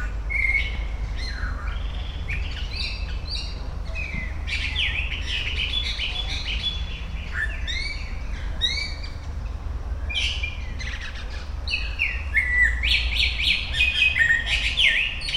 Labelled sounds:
Common Blackbird (Turdus merula)
- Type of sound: song